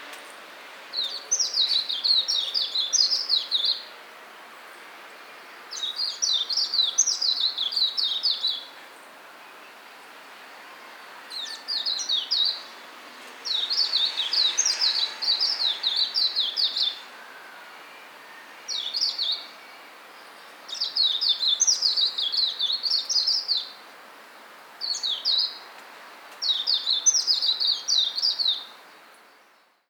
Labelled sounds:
Reunion Grey White-eye (Zosterops borbonicus)
- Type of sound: song
- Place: Saint-Louis, Reunion Island, France
- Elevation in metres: 40
- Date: 2017-09-23 18:30